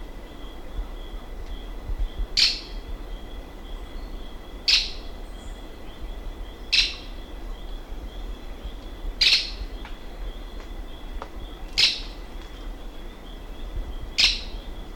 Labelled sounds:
Streak-capped Treehunter (Thripadectes virgaticeps)